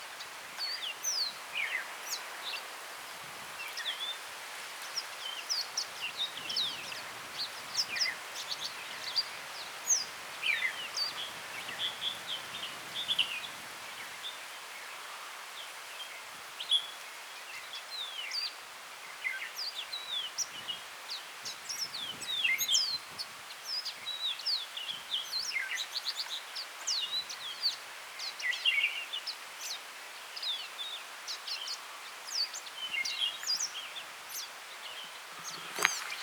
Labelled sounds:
Yellow-fronted Canary (Crithagra mozambica)
- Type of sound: song
- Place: Black River Gorges National Park, Savanne, Mauritius
- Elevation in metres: 650
- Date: 2014-11-14 11:00
- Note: Zoom H2n (LoCut, 24/96) Audacity (Highpass filter set at 1000Hz/12dB ; amplification with peak at -6dB)